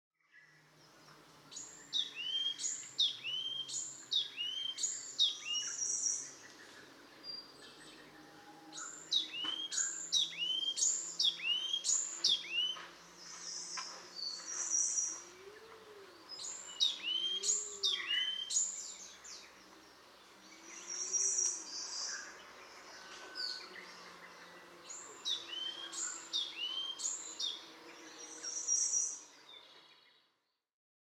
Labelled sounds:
Owston's Tit (Sittiparus owstoni)
- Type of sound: song
- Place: Tairo-Ike, Miyakejima, Japan
- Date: 2015-05-22 9:00